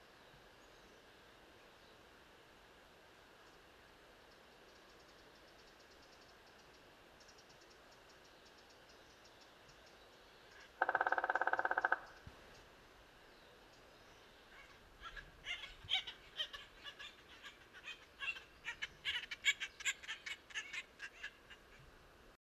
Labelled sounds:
Acorn Woodpecker (Melanerpes formicivorus)